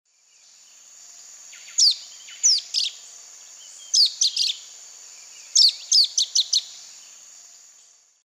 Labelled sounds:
Social Flycatcher (Myiozetetes similis)
- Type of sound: call
- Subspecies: similis
- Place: Sucumbíos: 'La Selva Jungle Lodge', n bank Río Napo, Ecuador
- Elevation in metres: 220